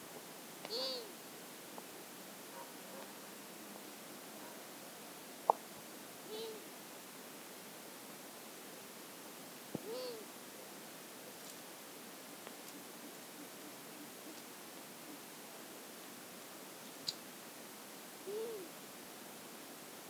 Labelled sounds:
Long-eared Owl (Asio otus)
- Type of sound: call